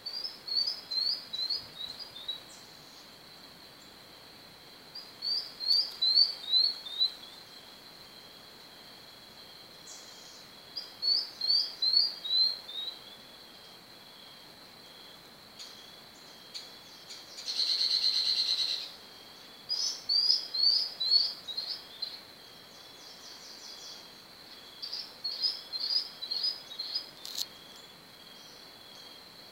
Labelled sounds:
Dusky Leaftosser (Sclerurus obscurior)
- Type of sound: song